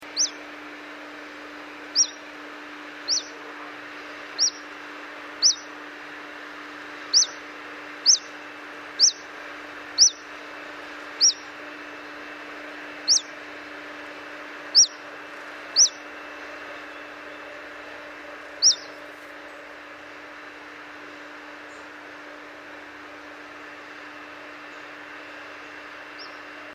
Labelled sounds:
Common Chiffchaff (Phylloscopus collybita)
- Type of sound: call, unusual call
- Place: El Baix Llobregat (near Esparreguera), Barcelona, Catalunya, Spain
- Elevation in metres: 80
- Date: 2016-10-09 11:07